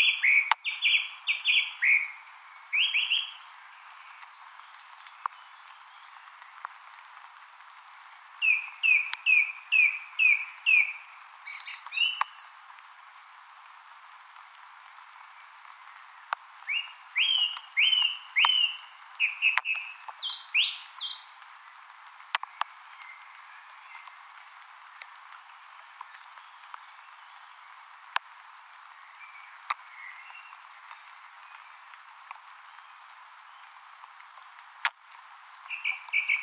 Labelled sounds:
Song Thrush (Turdus philomelos)
- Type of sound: song